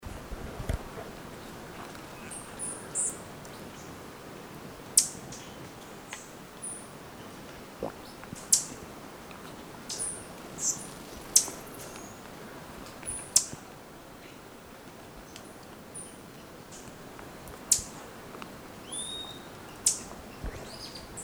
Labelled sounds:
Ashy-throated Bush Tanager (Chlorospingus canigularis)
- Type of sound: call
- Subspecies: paulus
- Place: Pozo del Pato, Tumbes National Reserve, Tumbes dept., Peru
- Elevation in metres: 800
- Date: 2009-06-17 12:00
- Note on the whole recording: Natural vocalizations from three or four birds perched 8-10m in midstory of semi-humid forest, joined by Euphonia laniirostris. One of these birds was collected (CORBIDI)